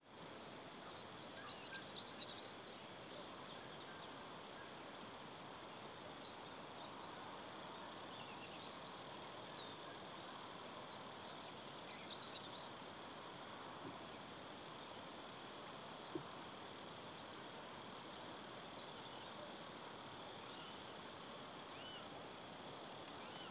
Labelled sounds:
European Stonechat (Saxicola rubicola)
- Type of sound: song
- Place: Alvega e Concavada (near Concavada), Abrantes, Santarém, Portugal
- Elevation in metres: 70
- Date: 2021-02-28 17:30